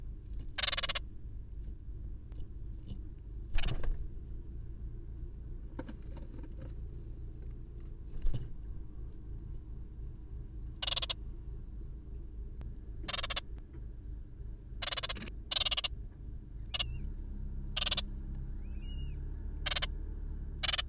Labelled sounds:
Streak-backed Oriole (Icterus pustulatus)
- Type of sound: call
- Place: Topolobampo, Ahome, Sinaloa, Mexico
- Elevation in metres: 0
- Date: 2020-01-08 10:30